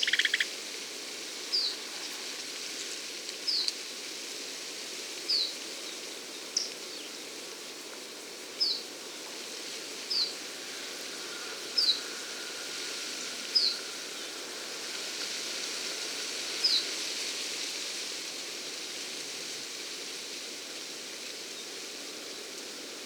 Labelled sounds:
Pine Bunting (Emberiza leucocephalos)